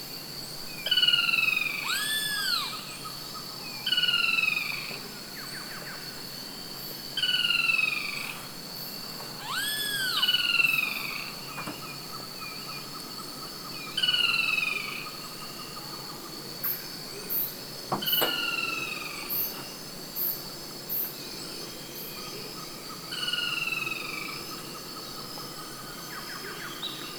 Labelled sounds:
Chestnut-crowned Foliage-gleaner (Automolus rufipileatus)
- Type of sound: song